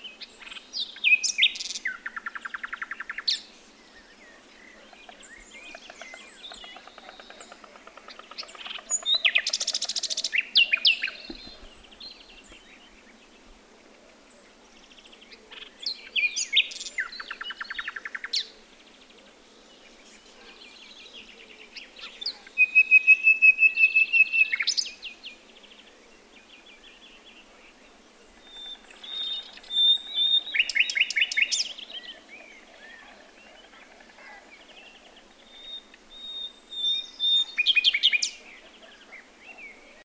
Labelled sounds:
Common Nightingale (Luscinia megarhynchos)
- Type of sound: song